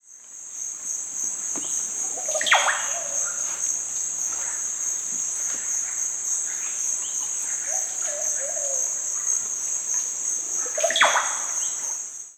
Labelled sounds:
Russet-backed Oropendola (Psarocolius angustifrons)
- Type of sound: song
- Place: Sacha Lodge, Sucumbios, Ecuador
- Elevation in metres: 240
- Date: 2019-01-22 14:20